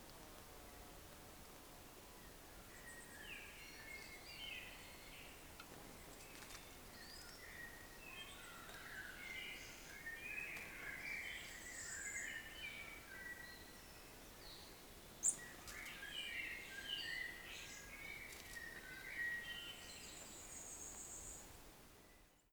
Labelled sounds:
Goldcrest (Regulus regulus)
- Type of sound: call